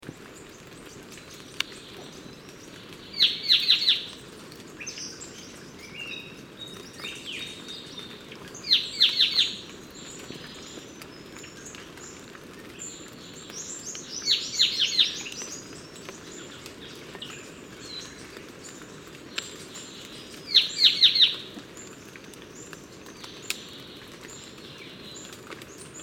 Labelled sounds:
Rufous Scrubbird (Atrichornis rufescens)
- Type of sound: call
- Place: Upper Horseshoe Creek, Kyogle Council, New South Wales, Australia
- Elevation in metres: 1100
- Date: 2020-01-26 07:30
- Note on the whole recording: two presumed males in adjacent territories call and response: contact or territorial